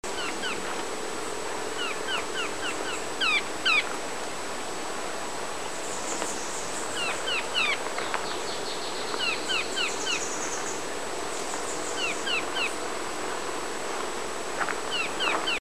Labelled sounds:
Serra Antwren (Formicivora serrana)
- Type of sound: song
- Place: Inhotim, Brumadinho, Minas Gerais State, Brazil
- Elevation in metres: 900
- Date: 2008-07-16 10:00